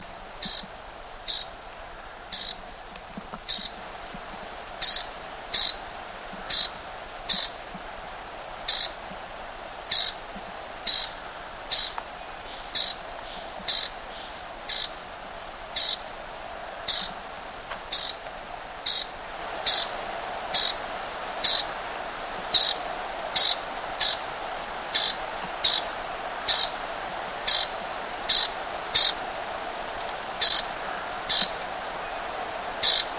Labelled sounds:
Sunda Bush Warbler (Horornis vulcanius)
- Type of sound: call
- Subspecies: oreophilus
- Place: Sabah; Mt. Kinabalu National Park, Malaysia
- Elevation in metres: 1700